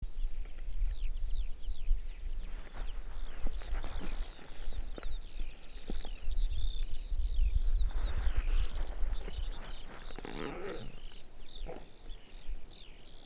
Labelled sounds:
Water Pipit (Anthus spinoletta)
- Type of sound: call
- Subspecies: coutellii
- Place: Lerik, Ardabil Province, Azerbaijan
- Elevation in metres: 2200
- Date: 2019-04-08 08:30